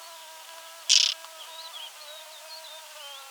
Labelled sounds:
Western Black-eared Wheatear (Oenanthe hispanica)
- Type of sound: alarm call, call
- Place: Tudela (near Ablitas), Navarra, Navarra, Spain
- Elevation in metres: 380
- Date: 2018-07-03 07:00